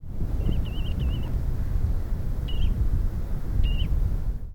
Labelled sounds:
Common Ringed Plover (Charadrius hiaticula)
- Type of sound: flight call
- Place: Bay of Cádiz (near Poblado de Sancti Petri), Cádiz, Andalucía, Spain
- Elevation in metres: 10
- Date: 2024-01-15 10:00